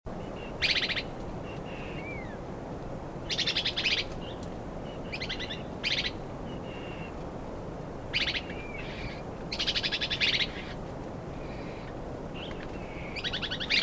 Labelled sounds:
Western Fire-eye (Pyriglena maura)
- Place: PNN Cueva de los Guácharos, Colombia
- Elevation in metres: 1810
- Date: 2000-01-11